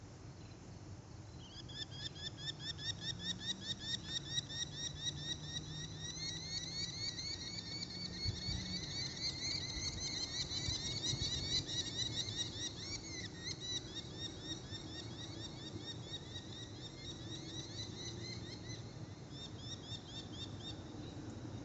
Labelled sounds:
Merlin (Falco columbarius)
- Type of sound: call
- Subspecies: richardsonii
- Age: adult, juvenile
- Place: Anderson Township (near Anderson), Madison County, Indiana, United States
- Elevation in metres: 260
- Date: 2020-08-15 08:00
- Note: Adult and juvenile calling shortly before the juv landed and began eating a House Sparrow. Exchange of food, if any, not witnessed